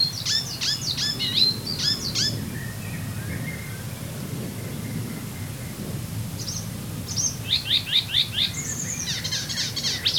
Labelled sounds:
Icterine Warbler (Hippolais icterina)
- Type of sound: song